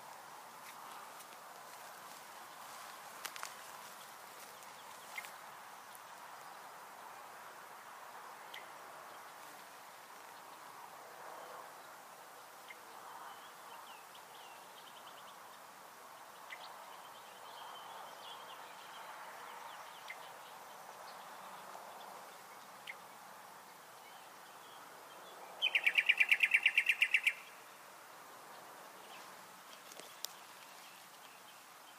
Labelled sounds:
Western Meadowlark (Sturnella neglecta)